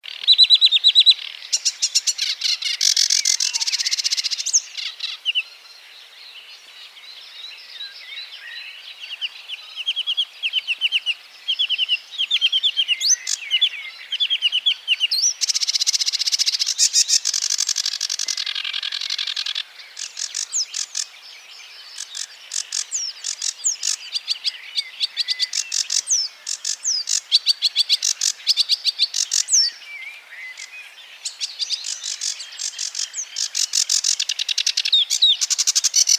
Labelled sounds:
Sedge Warbler (Acrocephalus schoenobaenus)
- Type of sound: song
- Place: Way N of Gülpe to "Gahlberg Wehr", Germany
- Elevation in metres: 20
- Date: 2021-05-17 12:56